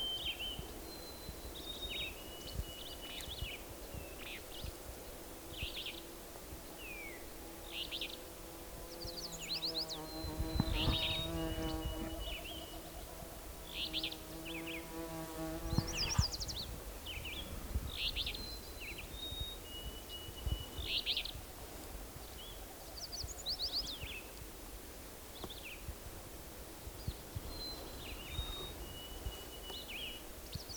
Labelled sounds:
White-throated Sparrow (Zonotrichia albicollis)
- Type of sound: song